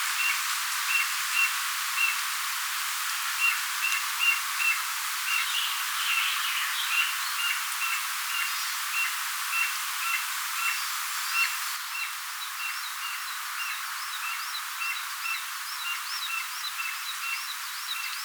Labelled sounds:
Green-backed Camaroptera (Camaroptera brachyura)
- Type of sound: call
- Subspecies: pileata
- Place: Massingini NaturalForestReserve_Magharibi, Mjini Magharibi Region_Zanzibar, Tanzania
- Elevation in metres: 110
- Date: 2021-01-26 13:20